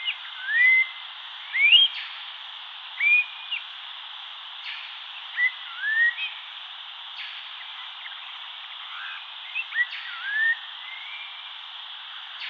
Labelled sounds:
Tanzanian Illadopsis (Illadopsis distans)